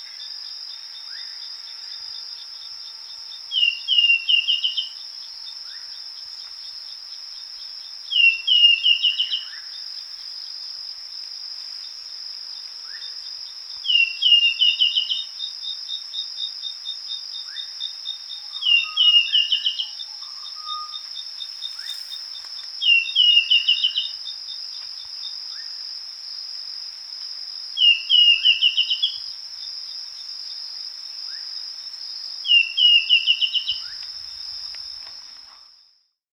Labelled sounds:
Recurve-billed Bushbird (Clytoctantes alixii)
- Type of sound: song